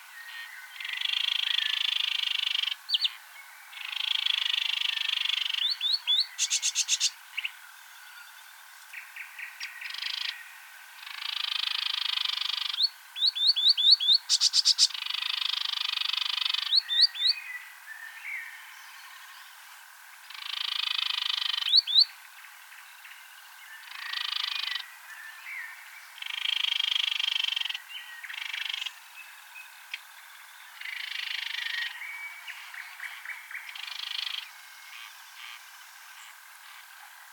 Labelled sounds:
Sedge Warbler (Acrocephalus schoenobaenus)
- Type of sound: song
- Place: Gmina Trzcianne, łomżyński, podlaskie, Poland
- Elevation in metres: 100
- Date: 2019-06-03 21:30